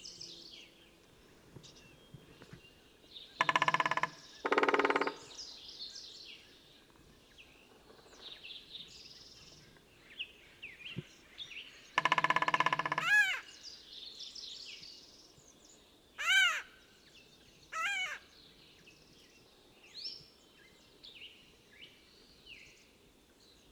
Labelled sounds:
Acorn Woodpecker (Melanerpes formicivorus)